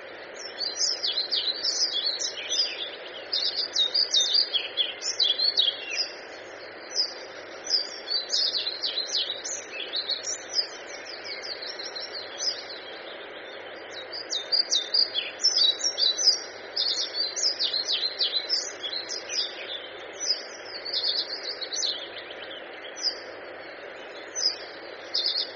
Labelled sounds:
European Pied Flycatcher (Ficedula hypoleuca)
- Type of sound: song